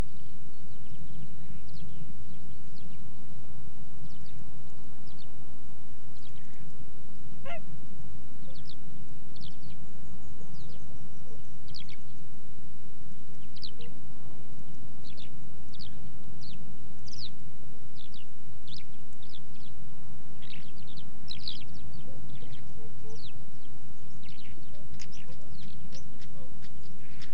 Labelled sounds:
Eurasian Skylark (Alauda arvensis)
- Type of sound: flight call
- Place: Carne, Wexford, County Wexford, Ireland
- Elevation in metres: 0
- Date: 2022-10-08 07:30